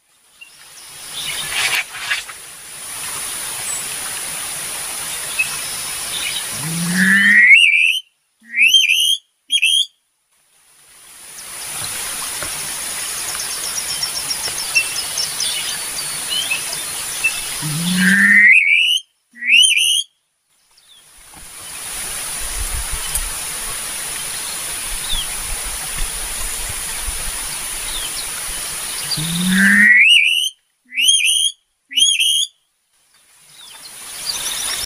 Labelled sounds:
Plumbeous Rail (Pardirallus sanguinolentus)
- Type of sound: call